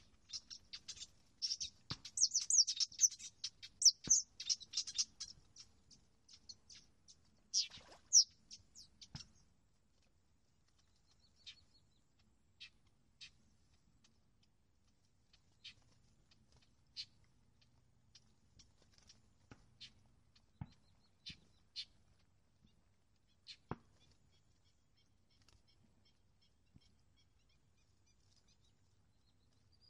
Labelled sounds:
Black-headed Weaver (Ploceus melanocephalus)